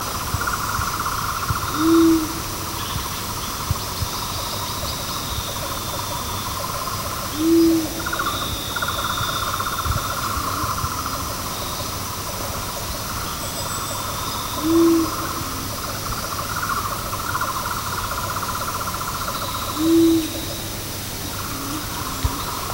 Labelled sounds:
Pink-headed Fruit Dove (Ptilinopus porphyreus)
- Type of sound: call
- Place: Licin, Banyuwangi, Jawa Timur, Indonesia
- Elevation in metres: 900
- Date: 1990-06-28 09:15